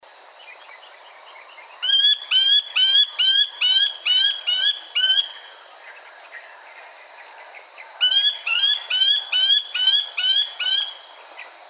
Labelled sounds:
Rufous Woodpecker (Micropternus brachyurus)
- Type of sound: song
- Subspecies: badiosus
- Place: Bakalalan-Bario Rd, Sarawak, Indonesia
- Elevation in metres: 1000
- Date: 2014-04-15 15:33